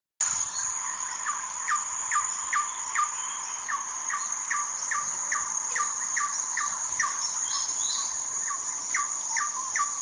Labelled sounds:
Bold-striped Tit-Babbler (Mixornis bornensis)
- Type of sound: song
- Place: Kota Kinabalu, Bahagian Pantai Barat, Sabah, Malaysia
- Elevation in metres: 20
- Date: 2018-12-06 06:00
- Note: Bird unseen, call in early morning